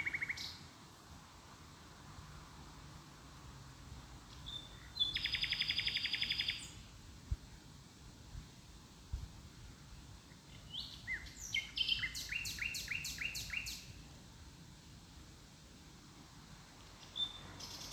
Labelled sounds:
Common Nightingale (Luscinia megarhynchos)
- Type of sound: song